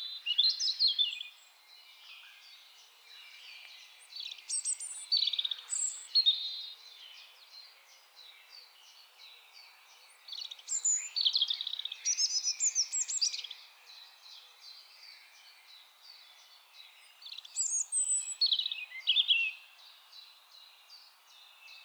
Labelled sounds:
European Robin (Erithacus rubecula)
- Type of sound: song